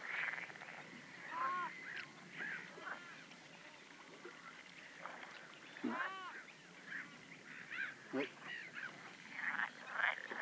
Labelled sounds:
Spotted Crake (Porzana porzana)
- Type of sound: song